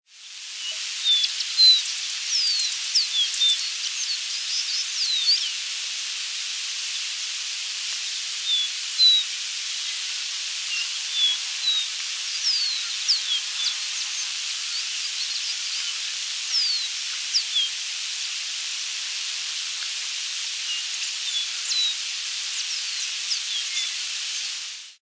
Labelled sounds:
Dark-throated Seedeater (Sporophila ruficollis)
- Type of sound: song
- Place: Buenos Aires, Argentina